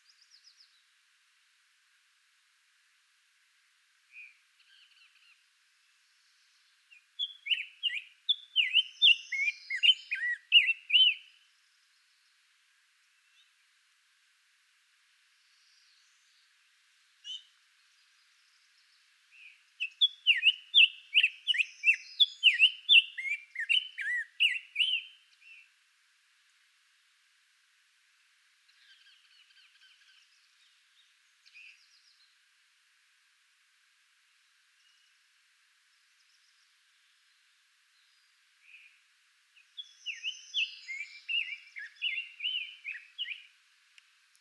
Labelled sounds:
Black-headed Grosbeak (Pheucticus melanocephalus)
- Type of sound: song